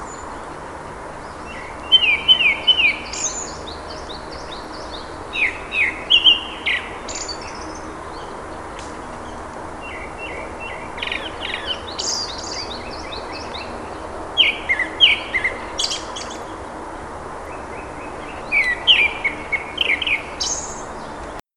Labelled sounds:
Grey-backed Thrush (Turdus hortulorum)
- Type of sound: song